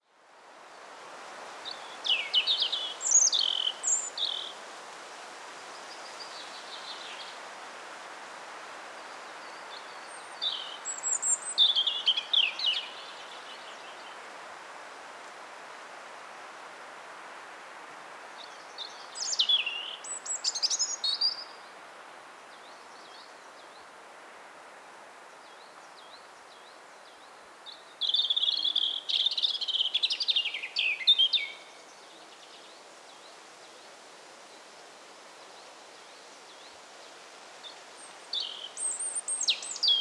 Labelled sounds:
European Robin (Erithacus rubecula)
- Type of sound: song
- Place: Saint-Agnan-en-Vercors, Drôme, Rhône-Alpes, France
- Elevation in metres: 1500
- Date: 2015-06-19 17:00